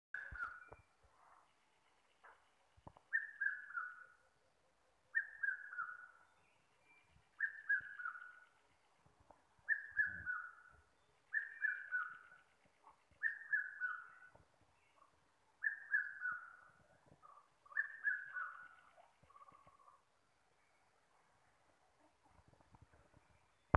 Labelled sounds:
Red-chested Cuckoo (Cuculus solitarius)
- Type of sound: song
- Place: Rubondo island NP, Tanzania
- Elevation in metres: 1117
- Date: 2019-10-12 06:59
- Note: heard calling on top of a fig tree